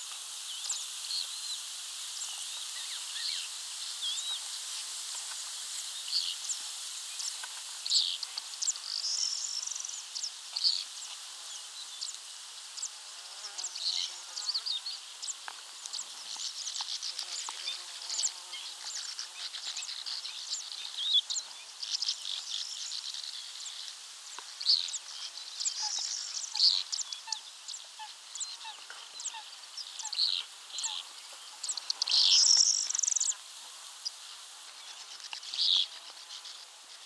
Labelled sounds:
Corn Bunting (Emberiza calandra)